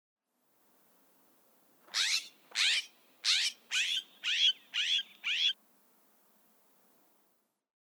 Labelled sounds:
California Scrub Jay (Aphelocoma californica)
- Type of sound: flight call
- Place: Pine Creek Rd off Sunrise Hwy, Cleveland National Forest. San Diego Co, California, United States
- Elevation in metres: 1600
- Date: 2012-03-15 11:16